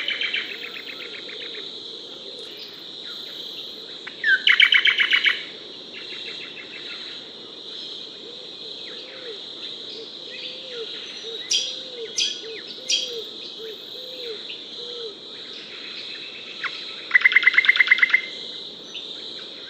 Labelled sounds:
Grey-eared Honeyeater (Lichmera incana)
- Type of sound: song